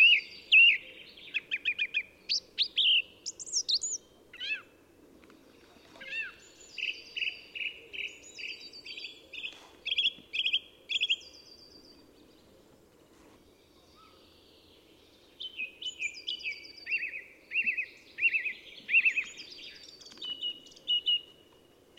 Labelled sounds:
Song Thrush (Turdus philomelos)
- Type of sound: song